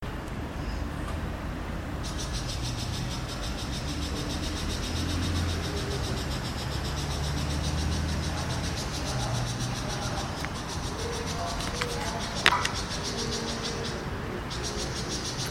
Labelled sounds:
Brown Shrike (Lanius cristatus)
- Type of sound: call
- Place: Bedok North, Singapore
- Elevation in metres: 30
- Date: 2015-03-22 13:27